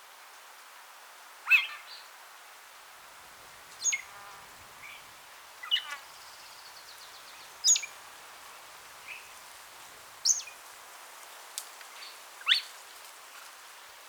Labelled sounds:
Pearly-eyed Thrasher (Margarops fuscatus)
- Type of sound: song